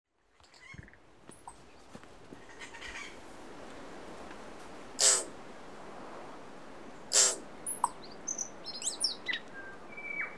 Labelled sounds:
Tui (Prosthemadera novaeseelandiae)
- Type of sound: song
- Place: Pilgrims Cottage, Oban, Southland District, Southland, New Zealand
- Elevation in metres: 20
- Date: 2016-12-19 10:00